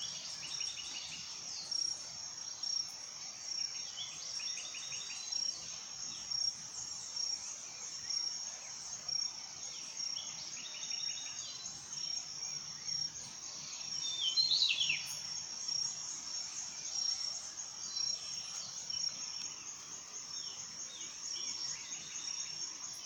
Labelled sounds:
Rufous-breasted Wren (Pheugopedius rutilus)
- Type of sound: song